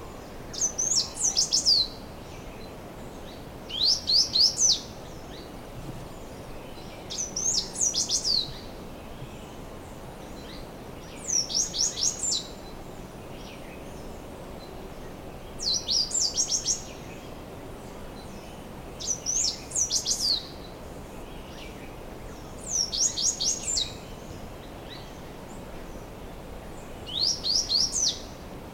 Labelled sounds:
Dusky-headed Brushfinch (Atlapetes fuscoolivaceus)
- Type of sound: song